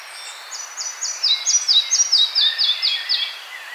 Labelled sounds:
Red-breasted Flycatcher (Ficedula parva)
- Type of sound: song
- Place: Lagodekhi, Kakheti, Georgia
- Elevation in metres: 550
- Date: 2023-05-16 12:00